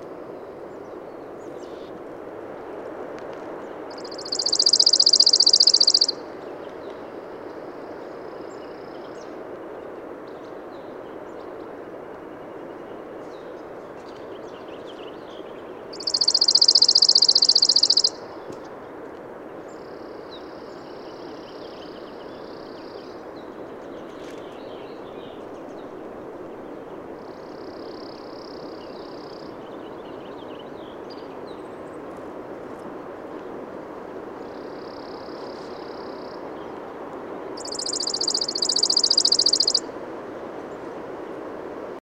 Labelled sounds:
Chipping Sparrow (Spizella passerina)
- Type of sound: song